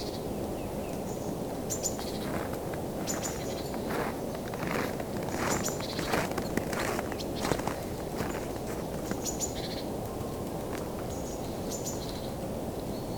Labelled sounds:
Great Tit (Parus major)
- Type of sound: call